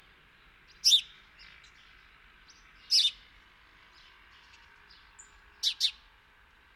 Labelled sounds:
House Sparrow (Passer domesticus)
- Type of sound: call
- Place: Iztapalapa (near Ciudad de México), Ciudad de México, Mexico
- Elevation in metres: 2200
- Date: 2021-01-27 07:30